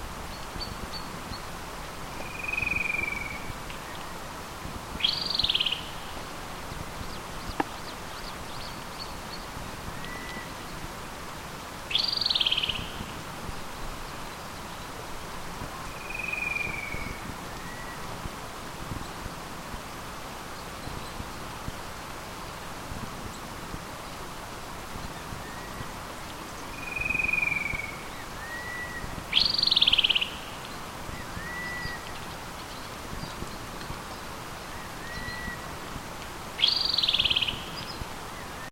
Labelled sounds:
White-winged Robin (Peneothello sigillata)